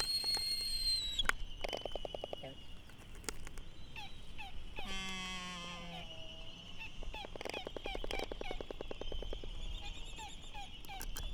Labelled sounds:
Laysan Albatross (Phoebastria immutabilis)
- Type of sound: call